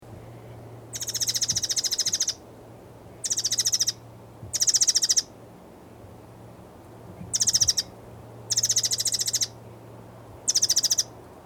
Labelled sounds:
Oak Titmouse (Baeolophus inornatus)
- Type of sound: song
- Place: Mount Diablo, Contra Costa County, CA, United States
- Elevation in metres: 1170
- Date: 2014-04-03 13:20
- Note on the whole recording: Recorded within 10 ft. of bird which was vocalizing from within dense vegetation, about 3' high. Viewed only briefly when it flew out. Did not sex or age the bird. Some of the surrounding area was burned in the Sept. 2013 Morgan Fire